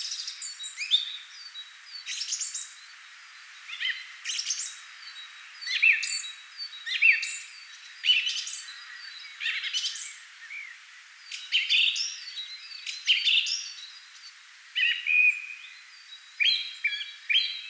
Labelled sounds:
Song Thrush (Turdus philomelos)
- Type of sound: song